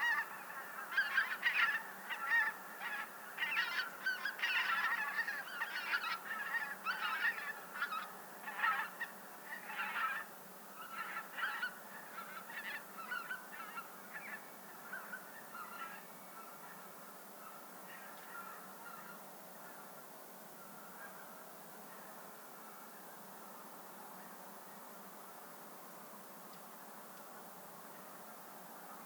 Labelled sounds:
Greater White-fronted Goose (Anser albifrons)